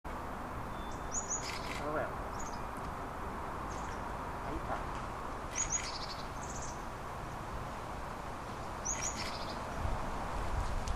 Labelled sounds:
Great Tit (Parus major)
- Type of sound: call
- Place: jardín americano, sevilla, andalucía, Spain
- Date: 2015-02-13